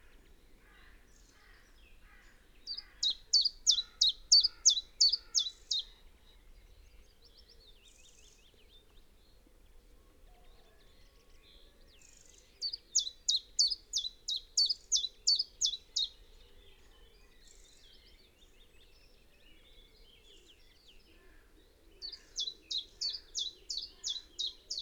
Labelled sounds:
Common Chiffchaff (Phylloscopus collybita)
- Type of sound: song
- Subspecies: collybita
- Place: Ryedale District (near West Lutton), North Yorkshire, England, United Kingdom
- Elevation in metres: 100
- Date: 2021-05-02 06:26